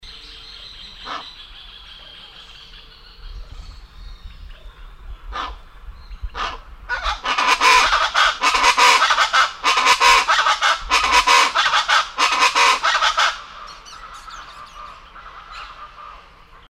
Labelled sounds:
Chaco Chachalaca (Ortalis canicollis)
- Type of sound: call, song
- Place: Region of Mutum River, Barão de Melgaço, MT, Brazil
- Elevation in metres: 140
- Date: 2006-05-05 11:00